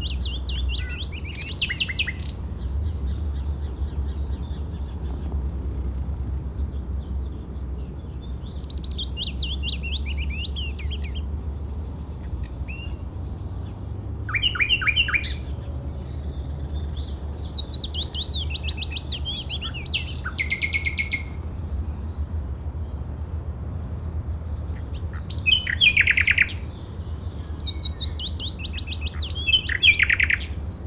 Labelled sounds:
Common Nightingale (Luscinia megarhynchos)
- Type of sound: song